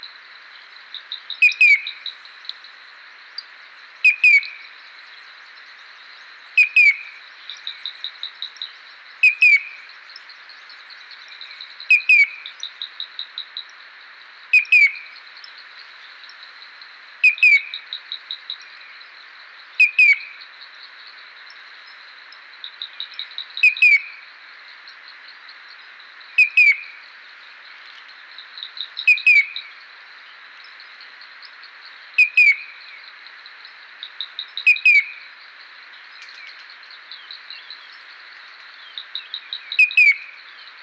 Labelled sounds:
Bolivian Antpitta (Grallaria cochabambae)
- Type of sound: song
- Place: Coroico road, La Paz, Bolivia
- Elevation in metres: 1500
- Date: 1994-12-28 08:00
- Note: ID certainty 100%. (Archiv. tape 25 side A track 8 seq. A)